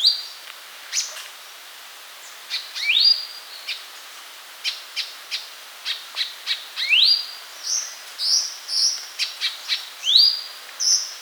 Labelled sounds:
Yellow-throated Leafbird (Chloropsis palawanensis)